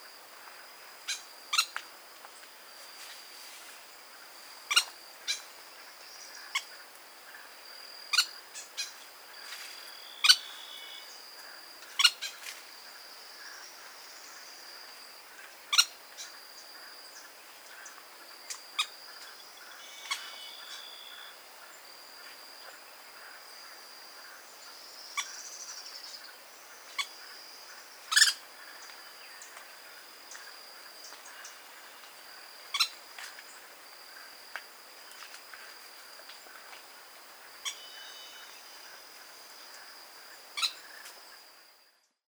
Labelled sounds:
Striped Treehunter (Thripadectes holostictus)
- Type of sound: call